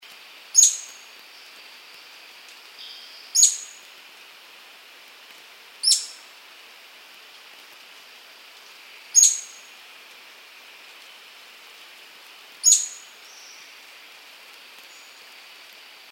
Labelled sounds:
Slaty Gnateater (Conopophaga ardesiaca)
- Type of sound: call
- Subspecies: saturata
- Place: San Pedro, Cuzco, Peru
- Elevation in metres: 1500
- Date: 2003-05-29 08:00